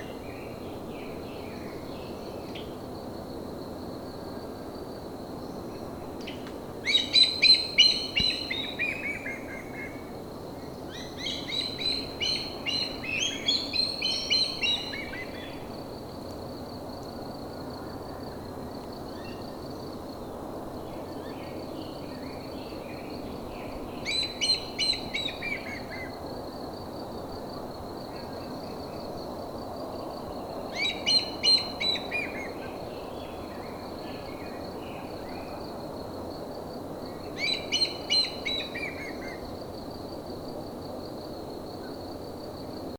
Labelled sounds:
Common Black Hawk (Buteogallus anthracinus)
- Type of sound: call